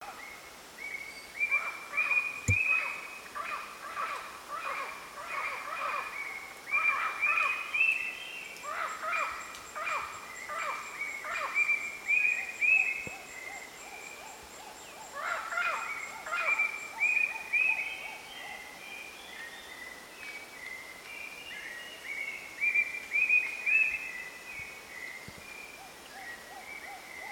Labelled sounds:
Bright-rumped Attila (Attila spadiceus)
- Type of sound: song
- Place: Sistemas de Trilhas do PPBio, Parque Nacional do Viruá, Caracaraí, Roraima, Brazil
- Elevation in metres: 80
- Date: 2018-03-17 07:00